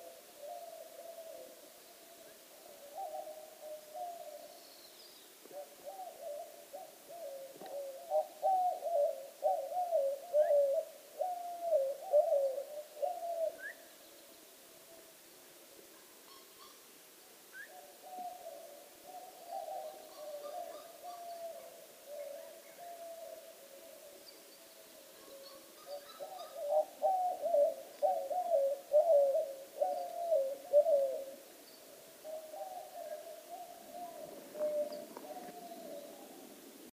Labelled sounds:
White-winged Dove (Zenaida asiatica)